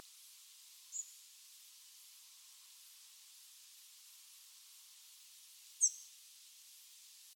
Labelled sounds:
European Robin (Erithacus rubecula)
- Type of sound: nocturnal flight call
- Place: Gaillon (near Marly-le-Roi), Yvelines, Île-de-France, France
- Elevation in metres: 90
- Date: 2021-09-16 02:30
- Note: Two different calls